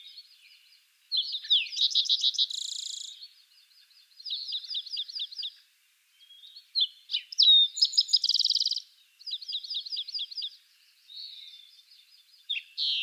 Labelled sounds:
Green-tailed Towhee (Pipilo chlorurus)
- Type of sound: dawn song